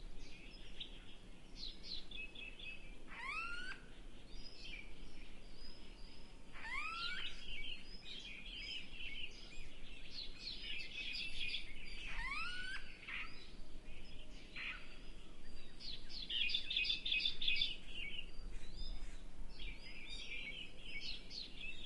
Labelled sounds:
Smooth-billed Ani (Crotophaga ani)
- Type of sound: call